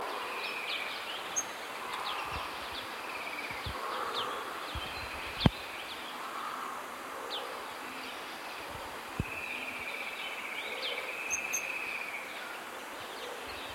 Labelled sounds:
Damar Flycatcher (Ficedula henrici)
- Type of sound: song
- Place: Wulur, Damar Island, Southwest Maluku, Indonesia
- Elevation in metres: 200
- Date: 2001-08-18 08:00